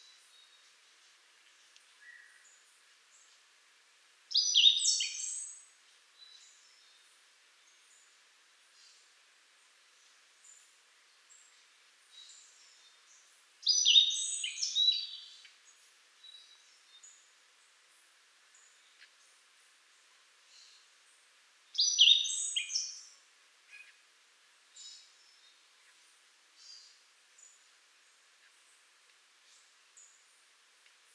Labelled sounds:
Orange-billed Nightingale-Thrush (Catharus aurantiirostris)
- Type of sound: song